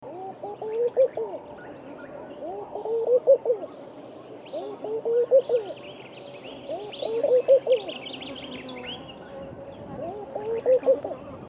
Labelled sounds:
Laughing Dove (Spilopelia senegalensis)
- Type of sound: song
- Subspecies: senegalensis
- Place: Mkhuze Game Reserve, Kwazulu-Natal, South Africa
- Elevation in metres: 120
- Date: 2019-11-06 07:59